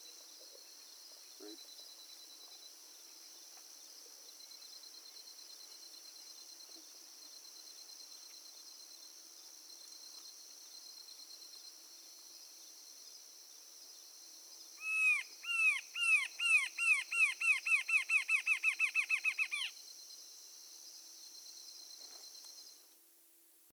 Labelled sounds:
Rufous-capped Antshrike (Thamnophilus ruficapillus)
- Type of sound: song